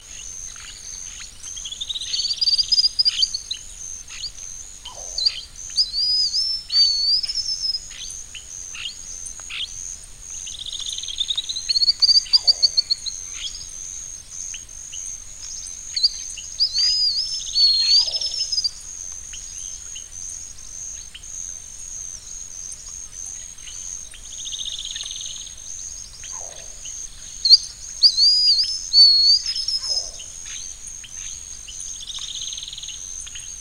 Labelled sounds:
White-naped Xenopsaris (Xenopsaris albinucha)
- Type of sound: ID certainty 100%. (Archiv. tape 177 side A track 36 seq. A)